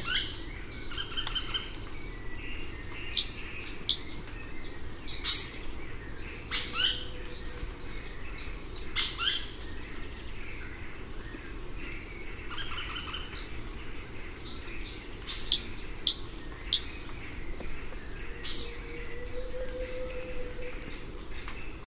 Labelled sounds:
Black-cheeked Gnateater (Conopophaga melanops)
- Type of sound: call